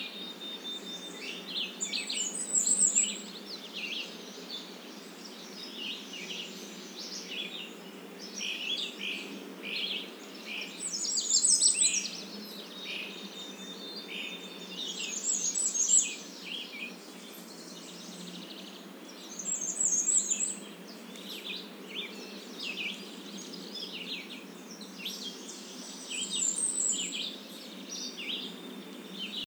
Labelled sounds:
Bay-breasted Warbler (Setophaga castanea)
- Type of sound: song